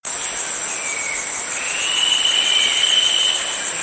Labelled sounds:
Golden-collared Woodpecker (Veniliornis cassini)
- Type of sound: song
- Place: Roura, sentier du Molokoï, French Guiana
- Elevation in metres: 110
- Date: 2017-07-27 11:00